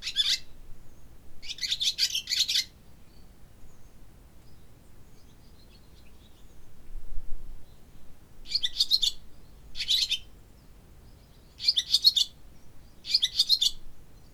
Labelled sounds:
Barn Swallow (Hirundo rustica)
- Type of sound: call